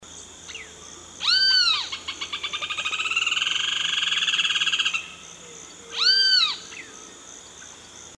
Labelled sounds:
Rufous Hornero (Furnarius rufus)
- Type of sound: call
- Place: Aquidauana, MS. Road to Barra Mansa, Brazil
- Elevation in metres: 120
- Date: 2000-01-12 07:09
- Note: open area with bushes and scrub - two birds at nest in tree beside road